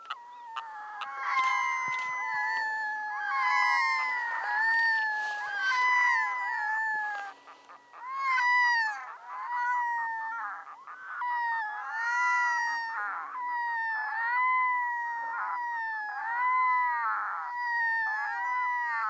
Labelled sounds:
Red-throated Loon (Gavia stellata)
- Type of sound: alarm call, call, flight call, song
- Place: Stokkseyri, Southern Region, Iceland
- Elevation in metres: 0
- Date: 2018-08-16 20:00